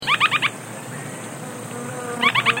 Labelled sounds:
Cinereous-breasted Spinetail (Synallaxis hypospodia)
- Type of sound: call
- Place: General location in Beni department, Beni, Bolivia
- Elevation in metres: 125
- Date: 1998-06-28 9:57
- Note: Bushy habitat in pampa, near a lake